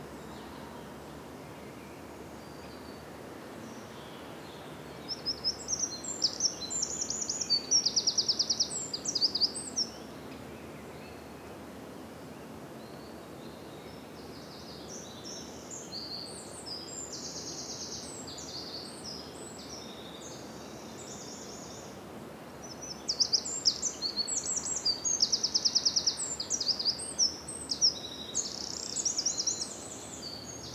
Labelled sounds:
Eurasian Wren (Troglodytes troglodytes)
- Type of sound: song